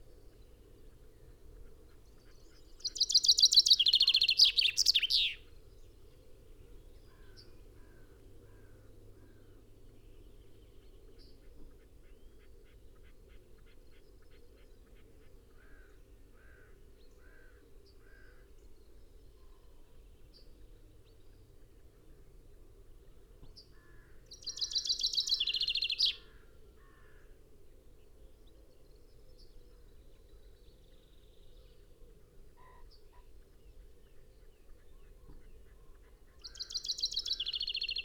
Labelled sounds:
Common Chaffinch (Fringilla coelebs)
- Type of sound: song
- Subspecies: coelebs
- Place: Ryedale District, (near Helperthorpe), North Yorkshire, England, United Kingdom
- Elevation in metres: 90
- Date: 2019-03-24 06:39